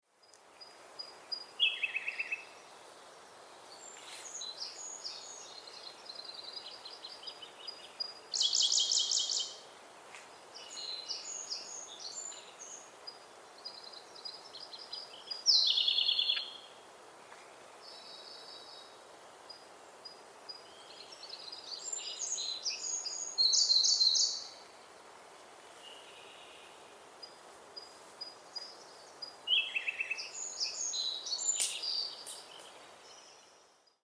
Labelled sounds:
Siberian Blue Robin (Larvivora cyane)
- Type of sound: song
- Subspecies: cyane
- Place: Slyudyansky District, Irkutskaya oblast, Russian Federation
- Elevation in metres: 500
- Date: 2010-06-01 07:00